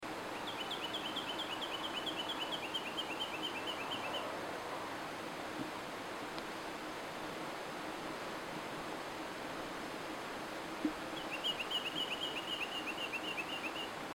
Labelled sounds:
Jacky Winter (Microeca fascinans)
- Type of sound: call
- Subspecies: assimilis
- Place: Hattah, Mildura Rural City, Victoria, Australia
- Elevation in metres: 50
- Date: 2016-08-13 09:30
- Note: A bird calling from a prominent branch of a mallee tree